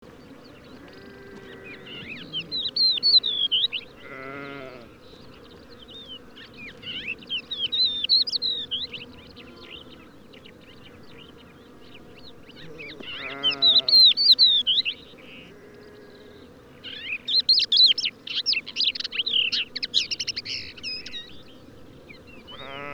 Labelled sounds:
Thekla's Lark (Galerida theklae)
- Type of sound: song
- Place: Tierra de Trujillo (near Trujillo), Cáceres, Extremadura, Spain
- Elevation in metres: 400
- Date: 2012-03-30 12:30